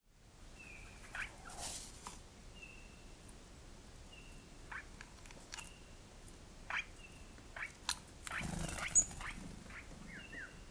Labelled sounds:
Siberian Jay (Perisoreus infaustus)
- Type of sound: call, imitation, , mimicry/imitation, wing beats
- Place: Stor-Bränntjärnmyran, Vindeln Municipality, Västerbottens län, Sweden
- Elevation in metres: 220
- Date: 2021-09-29 14:00